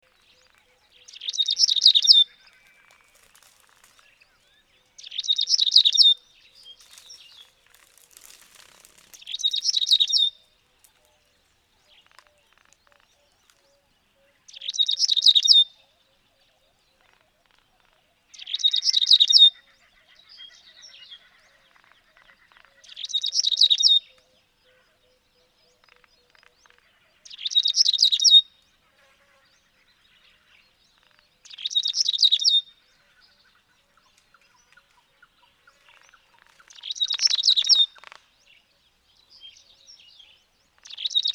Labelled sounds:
Brown-rumped Bunting (Emberiza affinis)
- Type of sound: song
- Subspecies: affinis
- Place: Gambela, Dembidolo Road, Ethiopia
- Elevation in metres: 550
- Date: 2014-12-15 09:50
- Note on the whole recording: natural vocalization; song from a bird perched in the middle of a large tree in thornscrub with some grassy clearings mixed in